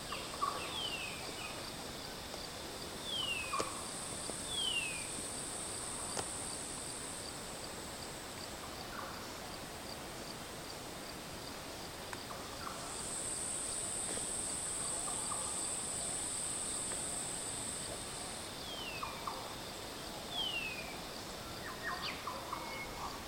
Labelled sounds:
White-eared Monarch (Carterornis leucotis)
- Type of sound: call
- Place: Iron Range National Park (near Lockhart), Queensland, Australia
- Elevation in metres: 40
- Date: 2021-01-08 11:00